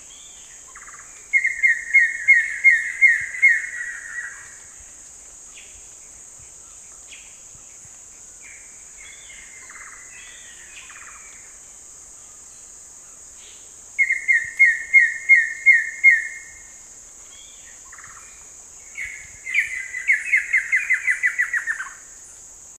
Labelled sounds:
Goeldi's Antbird (Percnostola goeldii)